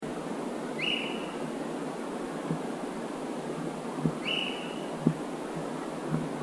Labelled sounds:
Short-crested Flycatcher (Myiarchus ferox)
- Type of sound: call
- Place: Araraquara, São Paulo, Brazil
- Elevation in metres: 600
- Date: 2012-06-19 07:00
- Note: FNJV 29546 - Casa da Floresta